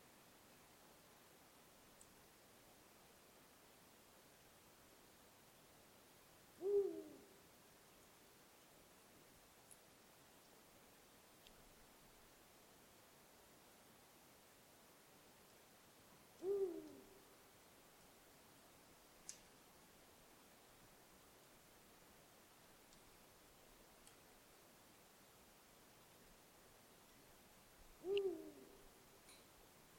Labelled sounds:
Eurasian Eagle-Owl (Bubo bubo)
- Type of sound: song